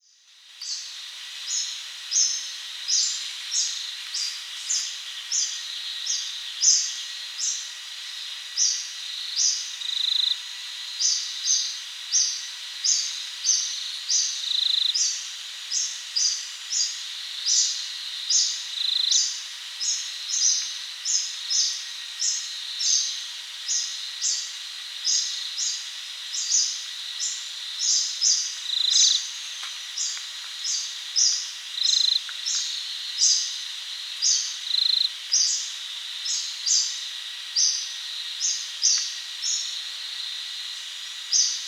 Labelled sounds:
Hume's Leaf Warbler (Phylloscopus humei)
- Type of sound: call
- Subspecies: mandellii
- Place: Phu Chi Dao, Wiang Kaen District, Chiang Rai, Thailand
- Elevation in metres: 1300
- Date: 2023-09-10 11:35
- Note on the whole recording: Davisons / White-tailed, Blyth's, and Two-barred Warblers noted today. // 31-Dec-23 From sonogram, it's Hume's